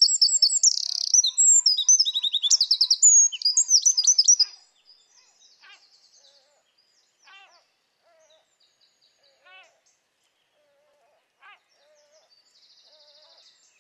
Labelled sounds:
Eurasian Wren (Troglodytes troglodytes)
- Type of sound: song